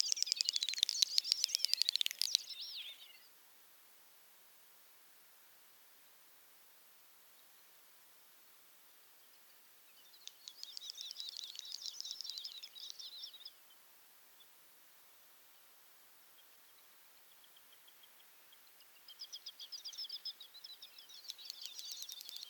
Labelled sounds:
Great Snipe (Gallinago media)
- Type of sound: song